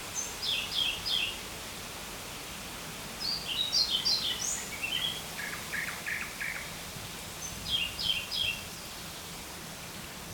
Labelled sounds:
European Pied Flycatcher (Ficedula hypoleuca)
- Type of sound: song